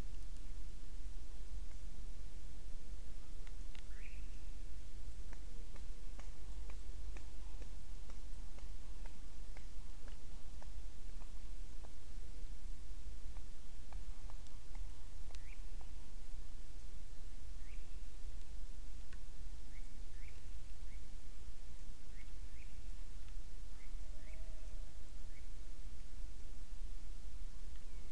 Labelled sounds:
European Nightjar (Caprimulgus europaeus)